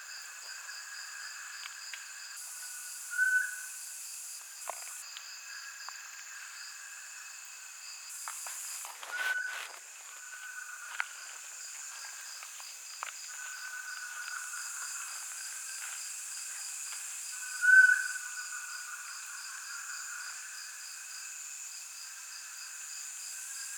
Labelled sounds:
Sulawesi Scops Owl (Otus manadensis)
- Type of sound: call